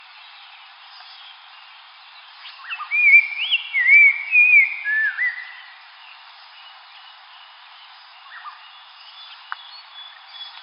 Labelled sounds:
Black-crowned Tchagra (Tchagra senegalus)
- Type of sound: song
- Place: Mbatamila, Mecula, Niassa, Mozambique
- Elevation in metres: 480
- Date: 2016-12-06 16:02